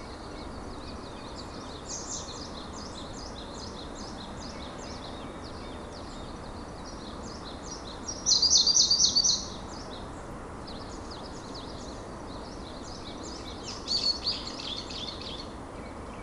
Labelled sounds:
Siberian Blue Robin (Larvivora cyane)
- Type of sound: song